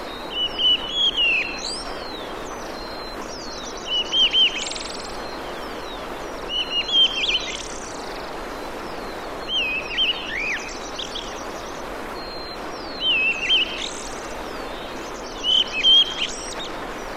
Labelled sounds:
Great Thrush (Turdus fuscater)
- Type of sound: song